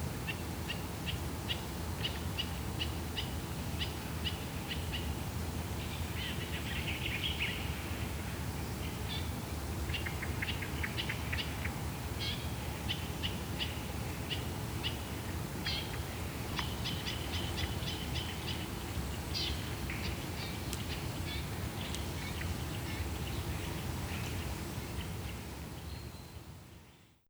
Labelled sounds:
Garden Warbler (Sylvia borin)
- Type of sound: alarm call